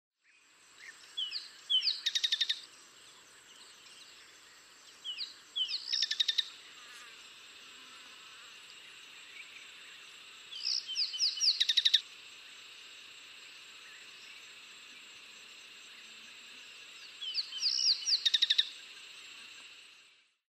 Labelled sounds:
Rattling Cisticola (Cisticola chiniana)
- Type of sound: song
- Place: Cheetah Inn area, Hoedspruit, Limpopo, South Africa
- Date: 2013-02-11 07:00